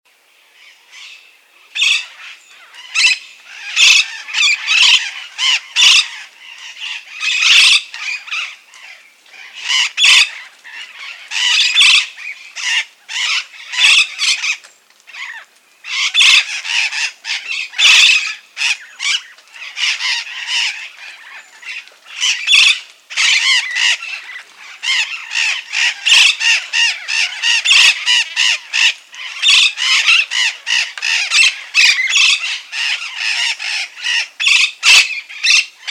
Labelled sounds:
Slender-billed Parakeet (Enicognathus leptorhynchus)
- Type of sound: alarm call, call
- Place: Piedra Azul Alto, Puerto Montt, Llanquihue, Los Lagos, Chile
- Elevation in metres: 100
- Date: 2020-02-25 9:30